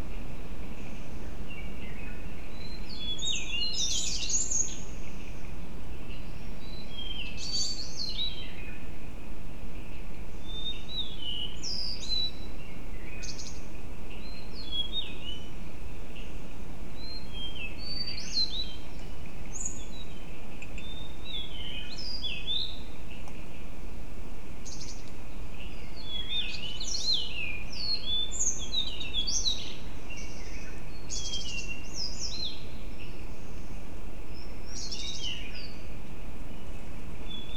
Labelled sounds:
White-bellied Blue Robin (Sholicola albiventris)
- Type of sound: song